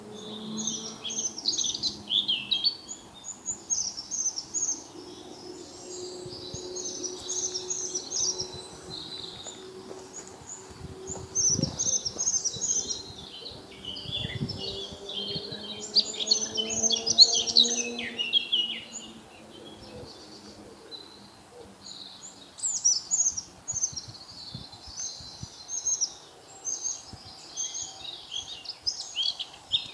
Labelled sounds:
European Crested Tit (Lophophanes cristatus)
- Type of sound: call
- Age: adult
- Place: Vordenstein (near Schoten), Antwerpen, Vlaams Gewest, Belgium
- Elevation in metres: 10
- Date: 2019-04-07